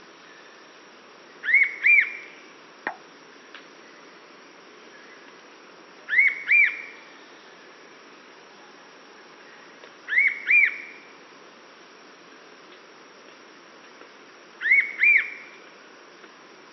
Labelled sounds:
Ornate Pitta (Pitta concinna)
- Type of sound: song
- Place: Batu Layar, Kabupaten Lombok Barat, Nusa Tenggara Barat, Indonesia
- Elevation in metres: 80
- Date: 2017-06-22 06:30